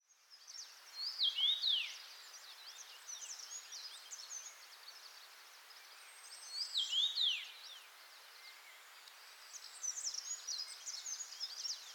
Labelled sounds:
Common Rosefinch (Carpodacus erythrinus)
- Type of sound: song
- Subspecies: ferghanensis
- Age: adult
- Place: Balshoye Almatinskyi Ozera and further down to Almaty, Kazakhstan
- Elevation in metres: 2600
- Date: 2023-06-13 07:00